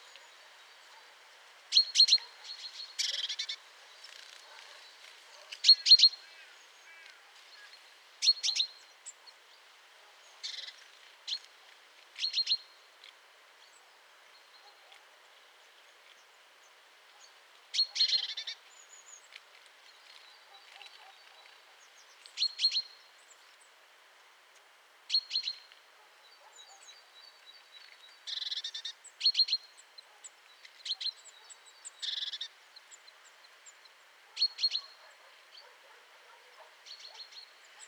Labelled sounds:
Great Tit (Parus major)